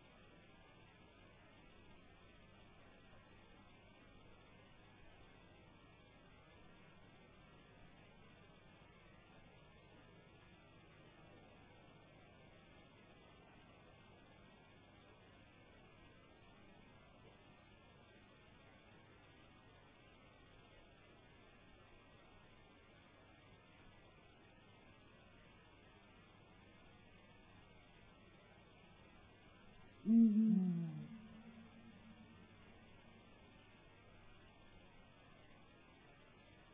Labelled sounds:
Blakiston's Fish Owl (Bubo blakistoni)
- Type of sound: duet